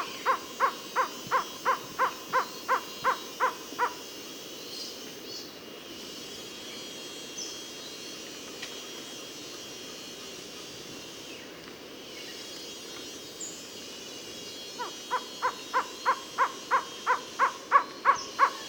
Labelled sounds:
Slaty-tailed Trogon (Trogon massena)
- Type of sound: song